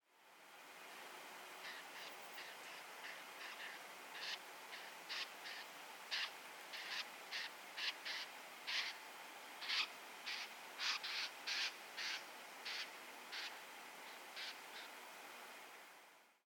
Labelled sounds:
Common Snipe (Gallinago gallinago)
- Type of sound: nocturnal flight call
- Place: Coulaines, Sarthe, Pays de la Loire, France
- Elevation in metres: 50
- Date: 2021-08-03 03:00